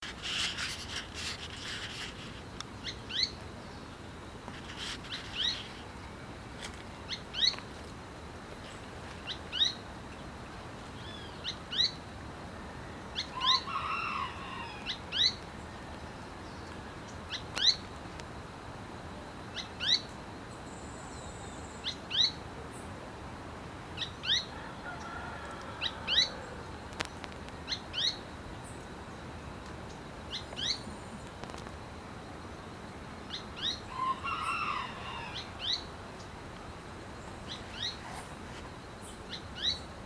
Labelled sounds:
Azara's Spinetail (Synallaxis azarae)
- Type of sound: song
- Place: Reserva La Romera, Sabaneta, Antioquia, Colombia
- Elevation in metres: 1900
- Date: 2013-10-26 06:54